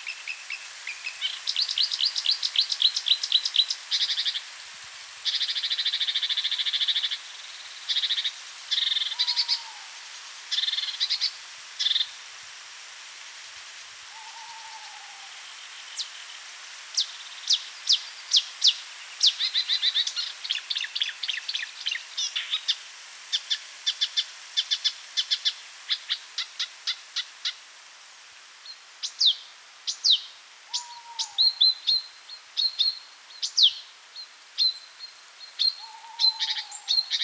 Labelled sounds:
Marsh Warbler (Acrocephalus palustris)
- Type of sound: song